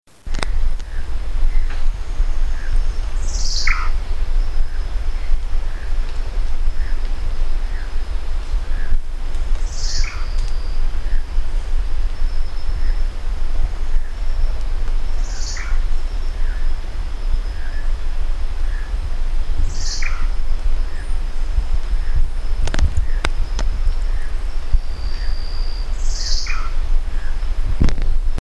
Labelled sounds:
Bay Wren (Cantorchilus nigricapillus)
- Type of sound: song
- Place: Ecuador Mindo, Pichincha, Ecuador
- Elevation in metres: 1300
- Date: 2003-02-25 9:45